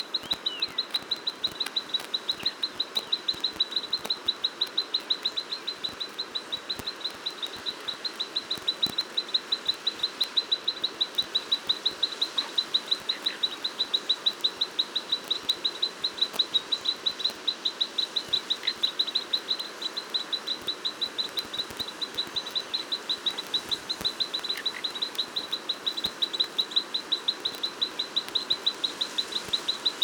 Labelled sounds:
Collared Bush Robin (Tarsiger johnstoniae)
- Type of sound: call
- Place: Guanwu, Taiwan
- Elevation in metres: 2400
- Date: 2020-06-11 08:00